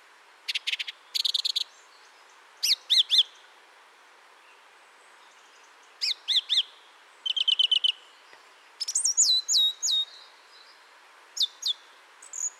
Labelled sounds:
Song Thrush (Turdus philomelos)
- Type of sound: song